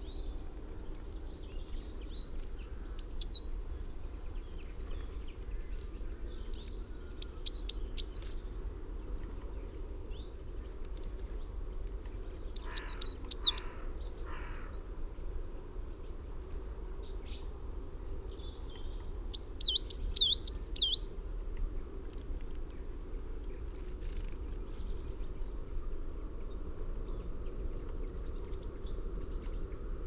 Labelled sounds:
Coal Tit (Periparus ater)